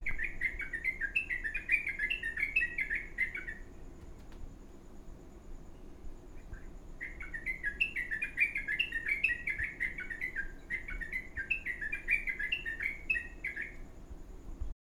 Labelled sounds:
Yellow-vented Bulbul (Pycnonotus goiavier)
- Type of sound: song
- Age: adult
- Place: Singapore
- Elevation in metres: 20
- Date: 2022-05-12 06:30